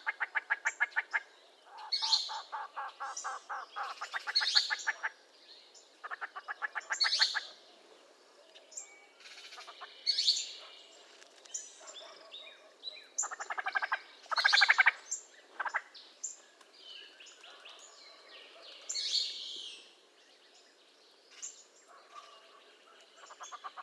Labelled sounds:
Elegant Trogon (Trogon elegans)